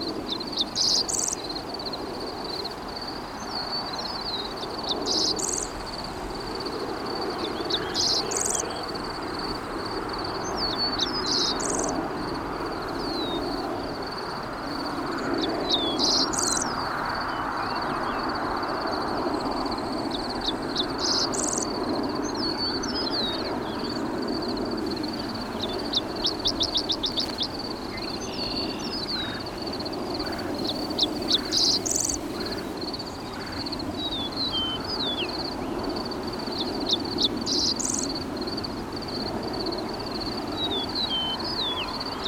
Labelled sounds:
Dickcissel (Spiza americana)
- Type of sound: song